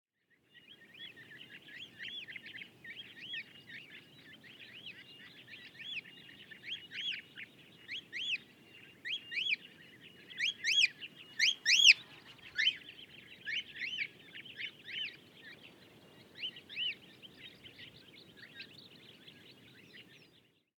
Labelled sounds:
Cockatiel (Nymphicus hollandicus)
- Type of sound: call
- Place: Paroo Darling National Park, New South Wales, Australia
- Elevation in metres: 120
- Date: 2020-08-30 08:30